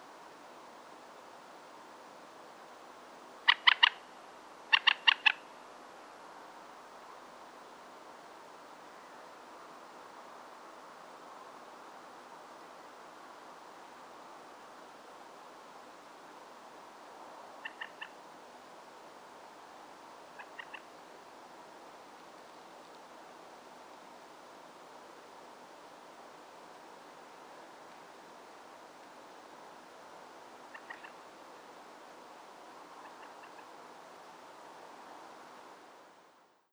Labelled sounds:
Common Moorhen (Gallinula chloropus)
- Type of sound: nocturnal flight call